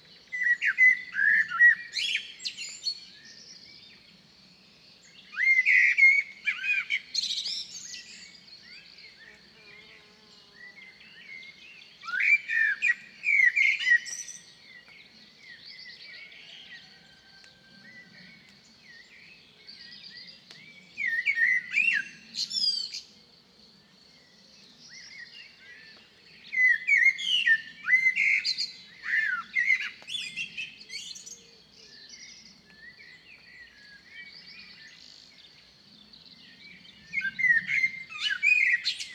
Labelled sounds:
Common Blackbird (Turdus merula)
- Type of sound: song